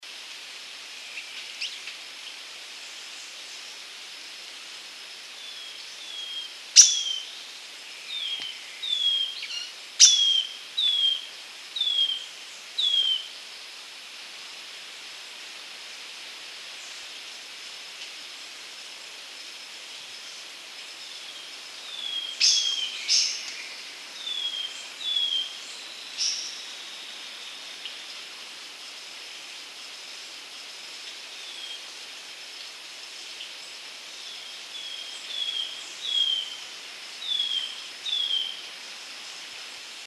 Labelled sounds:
Alagoas Antwren (Myrmotherula snowi)
- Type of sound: call, song
- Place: Estação Ecológica de Murici, Murici, Alagoas, Brazil
- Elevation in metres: 600
- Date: 2017-11-01 5:41
- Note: DCB 740-7Be